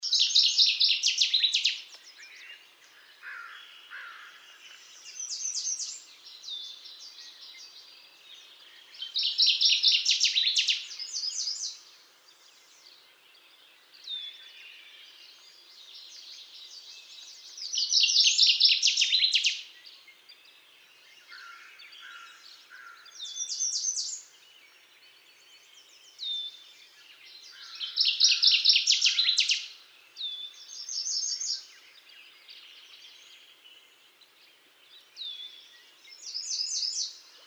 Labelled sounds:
Northern Waterthrush (Parkesia noveboracensis)
- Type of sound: song
- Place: Tyhee Lake Provincial Park, near Telkwa, British Columbia, Canada
- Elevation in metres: 500
- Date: 2014-06-22 05:21
- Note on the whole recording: Individual No 4 recorded here